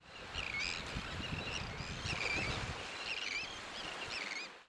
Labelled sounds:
Sandwich Tern (Thalasseus sandvicensis)
- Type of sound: call
- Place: Hel, Puck County, Pomeranian Voivodeship, Poland
- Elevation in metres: 0
- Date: 2022-09-01 18:10